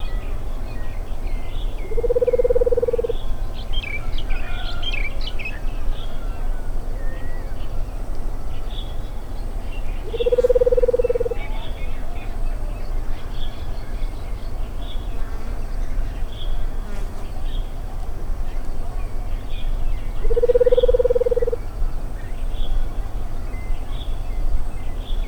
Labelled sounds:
Madagascar Hoopoe (Upupa marginata)
- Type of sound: song
- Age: adult
- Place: Antsiranana, Diana, Antsiranana Province, Madagascar
- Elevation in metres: 70
- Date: 2020-11-21 06:21